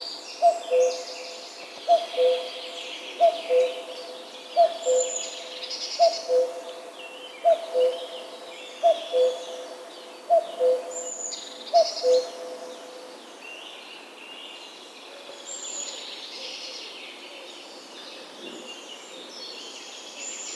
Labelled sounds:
Common Cuckoo (Cuculus canorus)
- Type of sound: song
- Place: Augsburg, Siebentischwald, south-west Schiessplatzheide, Germany
- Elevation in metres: 500
- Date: 2014-05-10 08:00
- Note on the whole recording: in mixed forest...this day was a real "Cuculus canorus-day" in the wood!